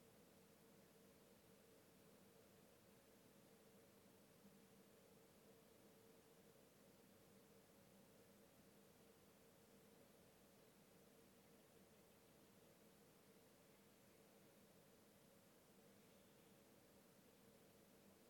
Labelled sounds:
Western Barn Owl (Tyto alba)
- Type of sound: song